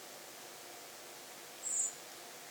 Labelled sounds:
Common Blackbird (Turdus merula)
- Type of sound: nocturnal flight call
- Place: Wijk bij Duurstede, Utrecht, Netherlands
- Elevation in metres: 4
- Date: 2020-03-17 04:33
- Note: Nocturnal migration. Recorded from backyard. Olympus LS12 with 2 Primo EM172 mics. An unintended recorder setting produced a lot of noise, therefore the recording was high pass filtered (1.5 kHz) using Audicity